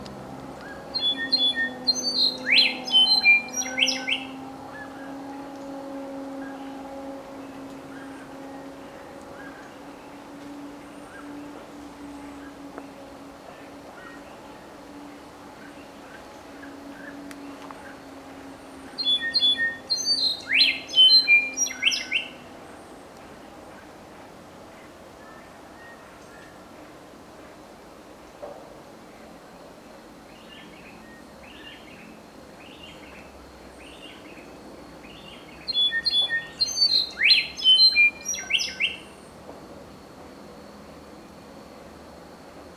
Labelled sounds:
Slate-colored Solitaire (Myadestes unicolor)
- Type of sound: song
- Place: Reserva Natural Privada Chajbaoc, Alta Verapaz, Guatemala
- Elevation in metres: 1300
- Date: 2015-04-06 16:00